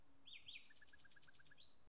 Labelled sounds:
Common Nightingale (Luscinia megarhynchos)
- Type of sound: song
- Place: Verrone, Biella, Piedmont, Italy
- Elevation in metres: 260
- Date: 2014-05-20 08:00